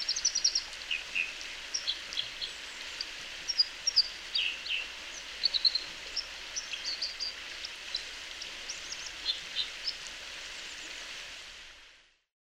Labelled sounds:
White-throated Dipper (Cinclus cinclus)
- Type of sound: song